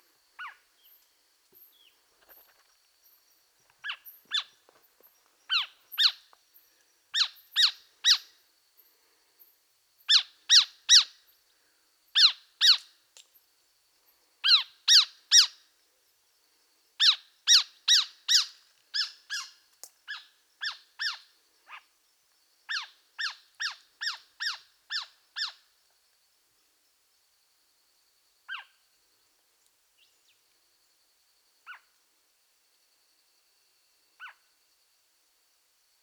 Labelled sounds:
Elf Owl (Micrathene whitneyi)
- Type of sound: call
- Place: canyon del sabino Santa María Tecomavaca, Santa María Tecomavaca, Oaxaca, Mexico
- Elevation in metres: 650
- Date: 2022-08-04 06:43
- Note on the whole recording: wildronics mono amplified TAscam Dr05